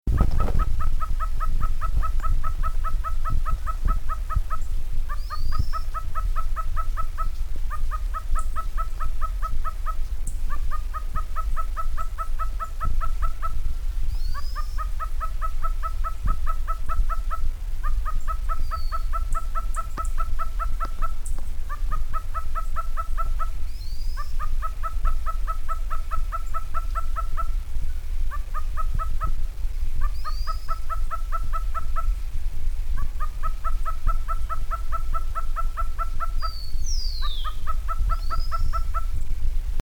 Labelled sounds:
Utcubamba Tapaculo (Scytalopus intermedius)
- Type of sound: song
- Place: Rio Chido Trail above La Florida, Amazonas, Peru
- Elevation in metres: 2900
- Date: 2005-03-18 9:00
- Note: Above San Lorenzo village